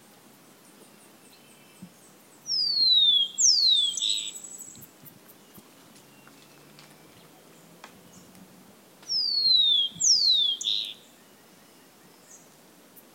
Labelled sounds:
Rufous-collared Sparrow (Zonotrichia capensis)
- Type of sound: song